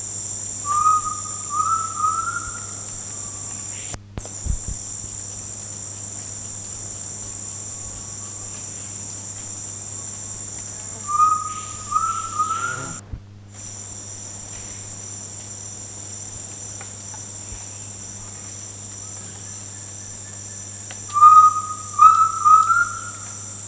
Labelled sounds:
Undulated Tinamou (Crypturellus undulatus)
- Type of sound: call
- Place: Cocha Cashu Biological Station, Manu National Park, Peru
- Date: 2001-09-23
- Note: Recording (but not sound of interest) edited. three loud crisp calls. Habitat: Evergreen lowland forest, Flood plain forest. Ref: CC9A640